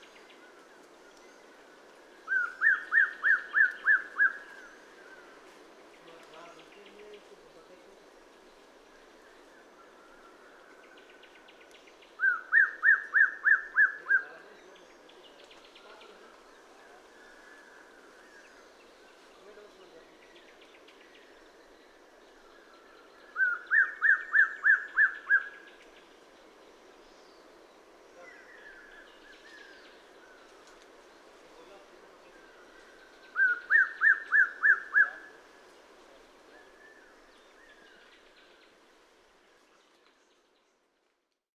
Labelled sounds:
Coquerel's Coua (Coua coquereli)
- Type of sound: song